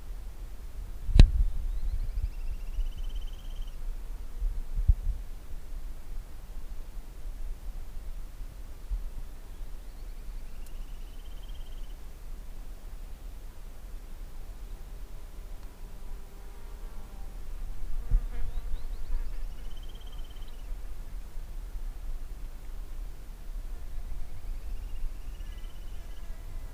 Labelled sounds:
White-chinned Thistletail (Asthenes fuliginosa)
- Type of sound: song